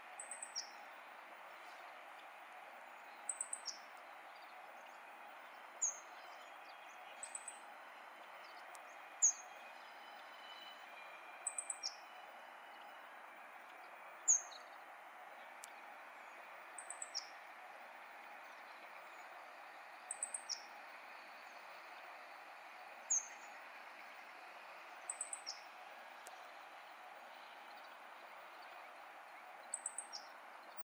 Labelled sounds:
Meadow Bunting (Emberiza cioides)
- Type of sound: call